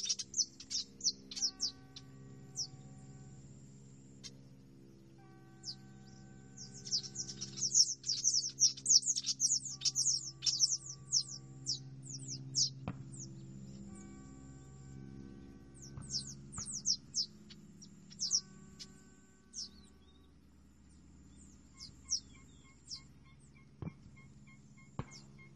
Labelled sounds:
Black-headed Weaver (Ploceus melanocephalus)